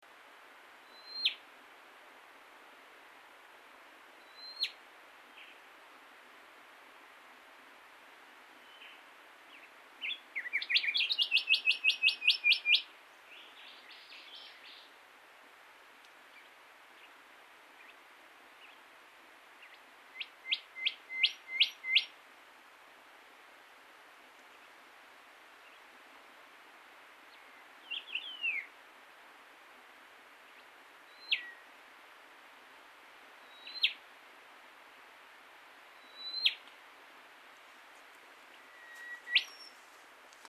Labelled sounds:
Rufous Whistler (Pachycephala rufiventris)
- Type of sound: song
- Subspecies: rufiventris
- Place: Point Addis, VIC, Australia
- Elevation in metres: 25
- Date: 2009-11-04